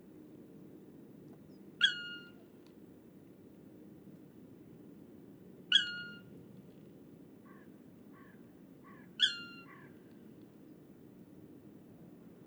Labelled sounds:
Black Woodpecker (Dryocopus martius)
- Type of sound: call